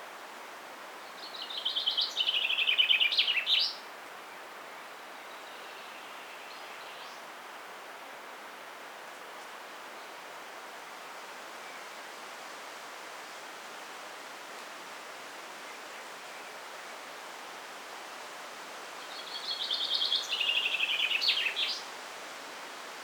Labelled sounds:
Common Chaffinch (Fringilla coelebs)
- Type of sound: song